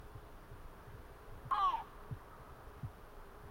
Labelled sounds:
Eurasian Bittern (Botaurus stellaris)
- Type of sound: call, flight call
- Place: Wrocław Voivodeship (near Wrocław), Wrocław, Województwo dolnośląskie, Poland
- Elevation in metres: 110
- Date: 2020-04-18 20:30
- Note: The bird called during the flight over the reed beds at dusk. Immediately after this call the male began to booming